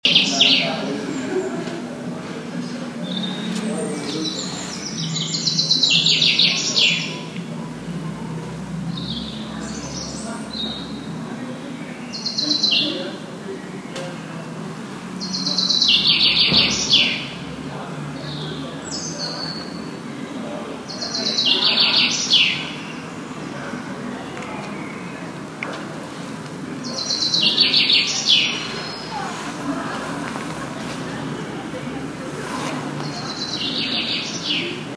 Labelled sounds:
Common Chaffinch (Fringilla coelebs)
- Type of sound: song
- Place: Köln, Köln, Nordrhein-Westfalen, Germany
- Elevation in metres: 50
- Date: 2019-05-19 20:30
- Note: Most likely a Fringilla coelebs / german Buchfink, Thanks to Ulf Elman for verification!